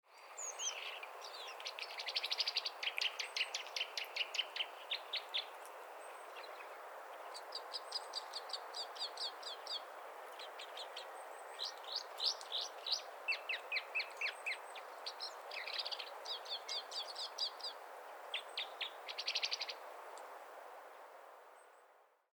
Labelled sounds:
Two-barred Crossbill (Loxia leucoptera)
- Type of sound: song
- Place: Gmina Lipowiec Kościelny, mławski, mazowieckie, Poland
- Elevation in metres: 160
- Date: 2014-02-26 10:30